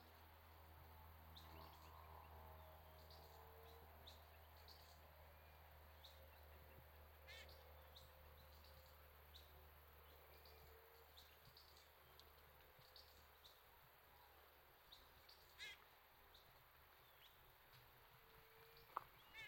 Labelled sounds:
Black-vented Oriole (Icterus wagleri)
- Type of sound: call